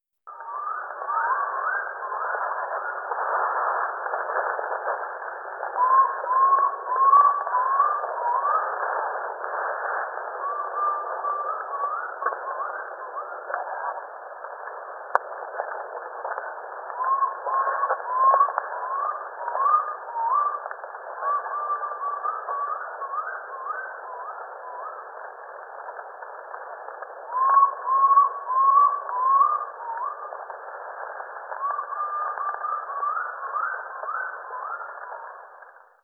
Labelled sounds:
Oriental Bay Owl (Phodilus badius)
- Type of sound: call
- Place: Lakhipathar Block, Tinsukia, Assam, India
- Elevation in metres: 170
- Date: 2019-10-24 19:30